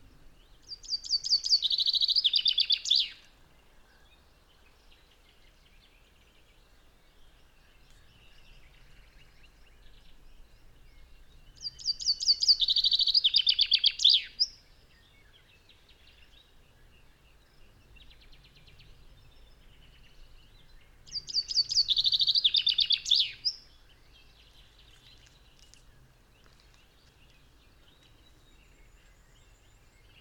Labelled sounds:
Common Chaffinch (Fringilla coelebs)
- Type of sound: song
- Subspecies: coelebs
- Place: Saint-Bauzille-de-Putois, Hérault, Occitanie, France
- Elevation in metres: 280
- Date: 2019-05-12 12:00